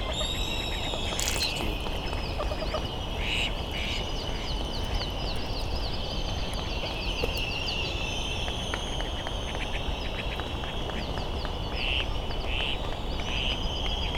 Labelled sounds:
Laysan Duck (Anas laysanensis)
- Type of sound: call